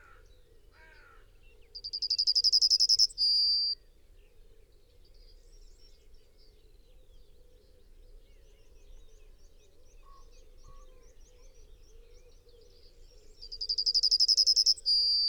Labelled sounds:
Yellowhammer (Emberiza citrinella)
- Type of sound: song